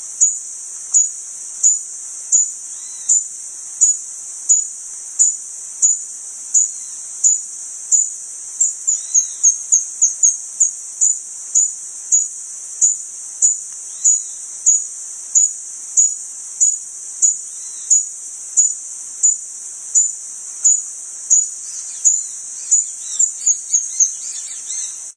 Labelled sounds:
White-bellied Hummingbird (Elliotomyia chionogaster)
- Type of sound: song